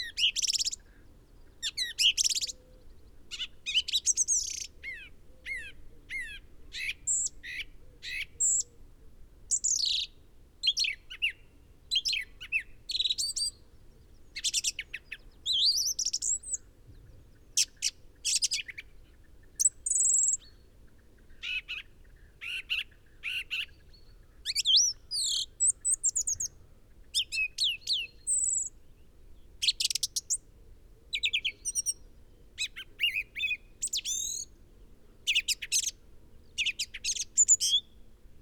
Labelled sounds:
Song Thrush (Turdus philomelos)
- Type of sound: song